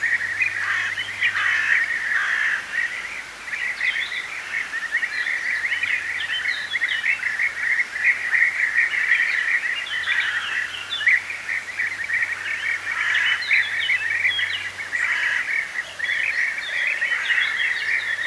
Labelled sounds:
European Bee-eater (Merops apiaster)
- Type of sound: song